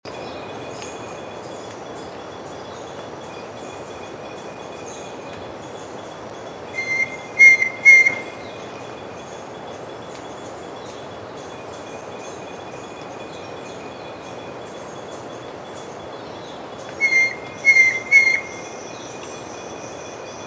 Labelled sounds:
White-bellied Antpitta (Grallaria hypoleuca)